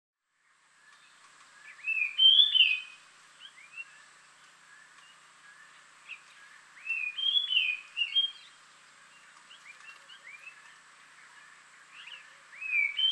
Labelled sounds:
White-browed Scrub Robin (Cercotrichas leucophrys)